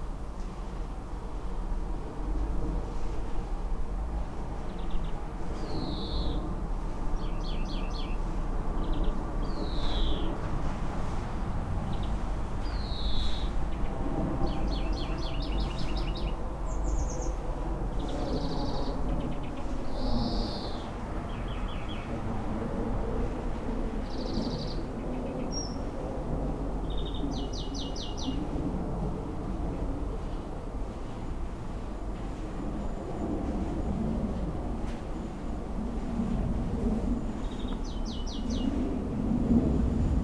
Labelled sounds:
European Greenfinch (Chloris chloris)
- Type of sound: song